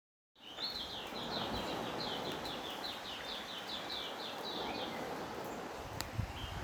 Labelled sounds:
Green White-eye (Zosterops stuhlmanni)
- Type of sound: song
- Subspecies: stuhlmanni
- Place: Rubondo island NP, Tanzania
- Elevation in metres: 1117
- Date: 2019-10-09 07:32